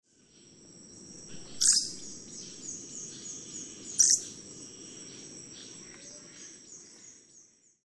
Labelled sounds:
Collared Lory (Vini solitaria)
- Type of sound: call
- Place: Caqalai Island, Fiji
- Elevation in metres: 1
- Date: 2012-06-08 17:34
- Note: Calls of flying birds.Recording equipment: Telinga Pro 7 stereo dat mic, sound devices 702